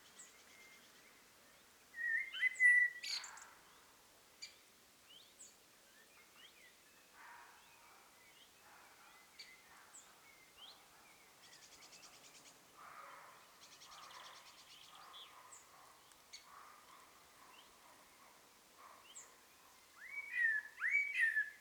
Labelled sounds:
Common Blackbird (Turdus merula)
- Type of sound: song